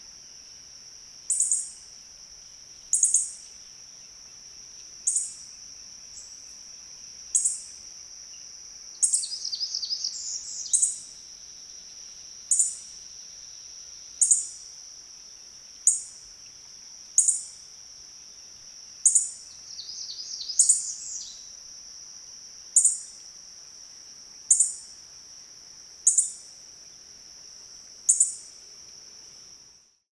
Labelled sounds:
Northern Cardinal (Cardinalis cardinalis)
- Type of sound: begging call